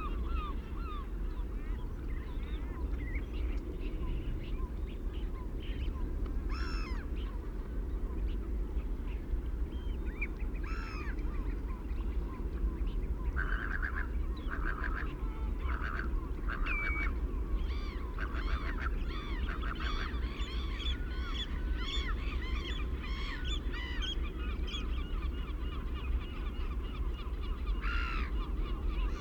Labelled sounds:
Black-headed Gull (Chroicocephalus ridibundus)